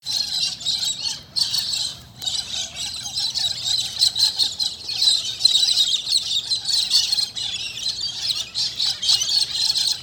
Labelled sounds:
Galah (Eolophus roseicapilla)
- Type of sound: call
- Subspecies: kuhli
- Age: adult
- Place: Charles Darwin University, Darwin Municipality, Northern Territory, Australia
- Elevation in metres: 10
- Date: 2021-06-01 07:19